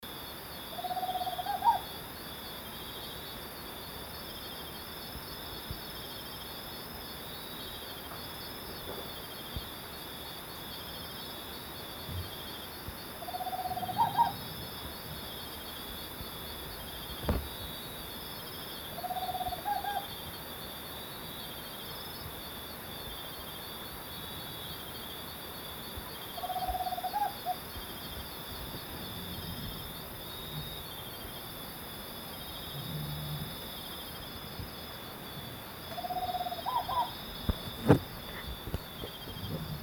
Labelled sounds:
Tropical Screech Owl (Megascops choliba)
- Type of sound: song
- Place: Pérez Zeledón, Provincia de San José, Costa Rica
- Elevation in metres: 750
- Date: 2017-01-21 00:00